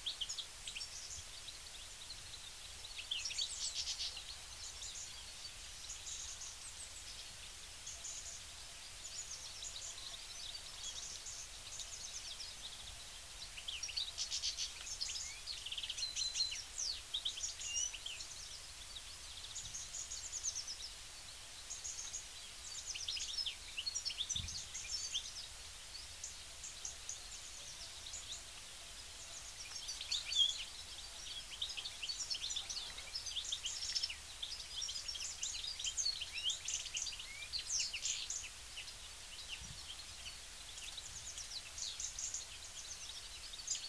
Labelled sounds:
European Goldfinch (Carduelis carduelis)
- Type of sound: song